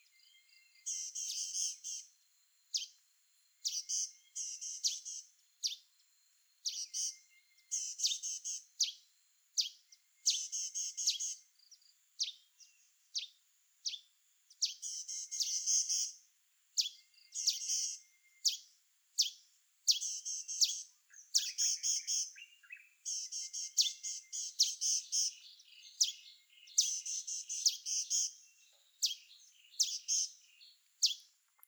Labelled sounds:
Rufescent Prinia (Prinia rufescens)